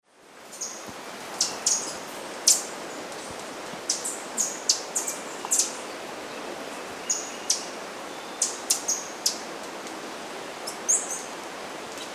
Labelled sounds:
Paradise Tanager (Tangara chilensis)
- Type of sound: call
- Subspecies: chilensis
- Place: Reserva Maicu, Nangaritza, Zamora Chinchipe, Ecuador
- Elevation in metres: 850
- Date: 2014-08-02 08:00